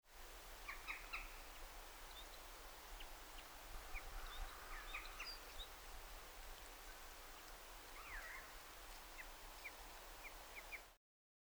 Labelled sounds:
Eurasian Jay (Garrulus glandarius)
- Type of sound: call, imitation
- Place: Gmina Lipowiec Kościelny, mławski, mazowieckie, Poland
- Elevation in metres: 170
- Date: 2017-01-16 09:00